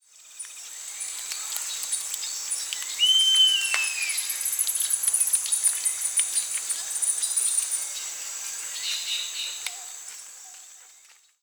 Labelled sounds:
Grey-lined Hawk (Buteo nitidus)
- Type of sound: song
- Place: Roura, Beauséjour, French Guiana
- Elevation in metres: 110
- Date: 2020-06-19 18:00